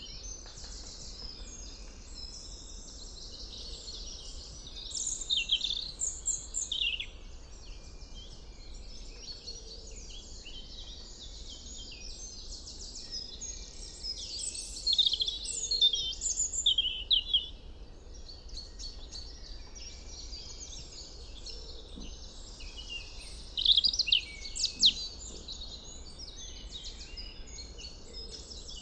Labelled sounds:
European Robin (Erithacus rubecula)
- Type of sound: song